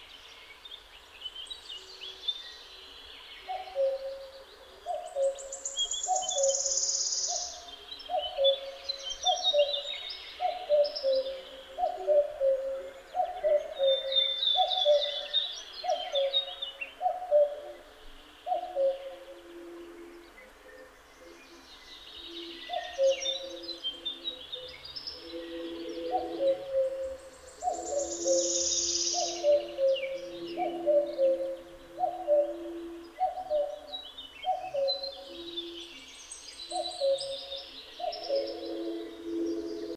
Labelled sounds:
Common Cuckoo (Cuculus canorus)
- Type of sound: song